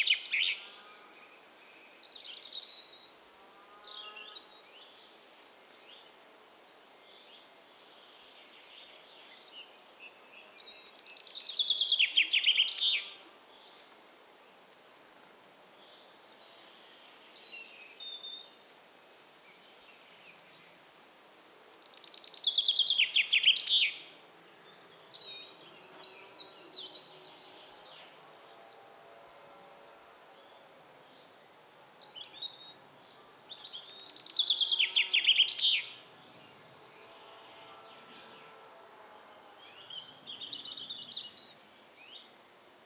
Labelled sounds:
Common Chaffinch (Fringilla coelebs)
- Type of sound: song